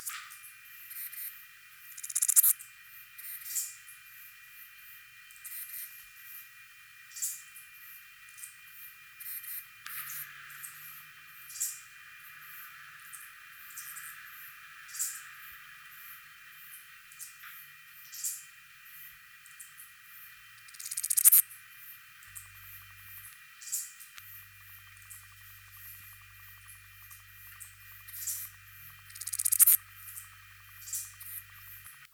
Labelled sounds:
Zapatero's Saddle Bush-cricket (Albarracinia zapaterii)
- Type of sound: calling song
- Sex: male
- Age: adult
- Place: Teruel, above Villaroya de los Pinares, Spain
- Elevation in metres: 1300
- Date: 1980-09-19
- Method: studio recording
- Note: Filename: edza8028.wav; tape no.: U21/80g